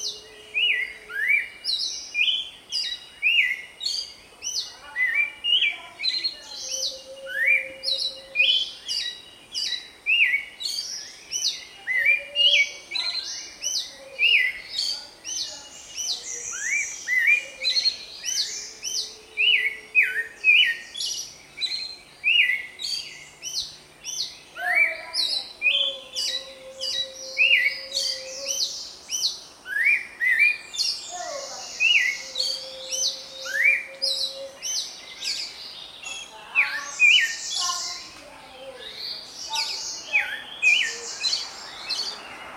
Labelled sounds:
Sao Tome Thrush (Turdus olivaceofuscus)
- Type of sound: song